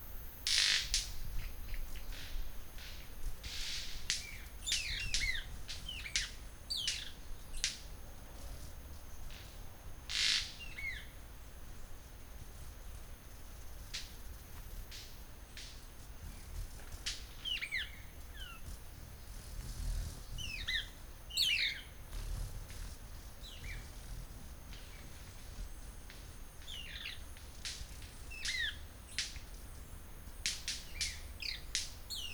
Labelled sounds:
Golden-collared Manakin (Manacus vitellinus)